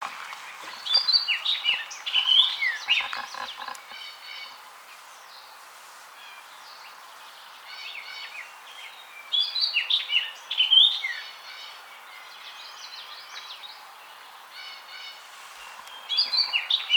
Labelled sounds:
Orchard Oriole (Icterus spurius)
- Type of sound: song
- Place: Tamarack Ranch SWA, E Sector, Logan County, Colorado, United States
- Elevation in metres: 1100
- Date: 2017-05-24 8:15
- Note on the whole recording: Male singing from a large Cottonwood Tree along ater about 2/3 for the way up